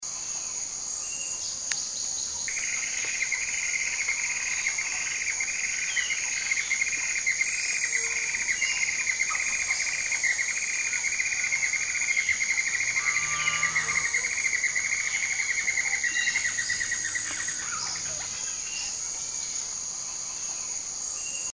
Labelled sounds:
Plain-brown Woodcreeper (Dendrocincla fuliginosa)
- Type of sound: subsong
- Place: Finca Las Delicias - Valparaíso, Caquetá, Colombia
- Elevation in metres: 240
- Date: 2021-04-03 16:00
- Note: interior de bosque secundario